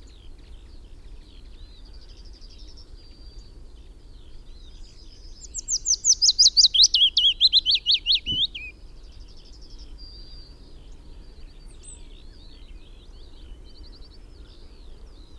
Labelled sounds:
Willow Warbler (Phylloscopus trochilus)
- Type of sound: song